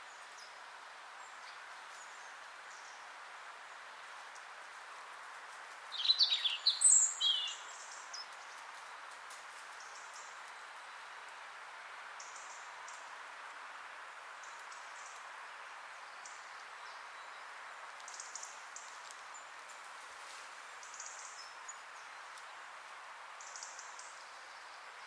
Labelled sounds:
European Robin (Erithacus rubecula)